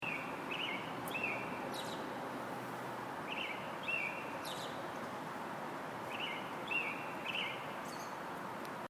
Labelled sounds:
American Robin (Turdus migratorius)
- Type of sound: call
- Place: Bolton, Worcester, Massachusetts, United States
- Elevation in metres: 170
- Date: 2012-03-28 19:05